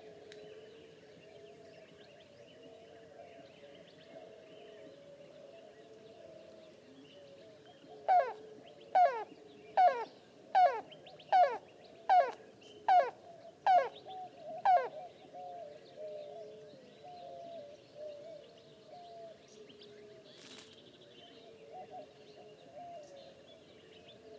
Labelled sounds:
Yellow-billed Cuckoo (Coccyzus americanus)
- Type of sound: song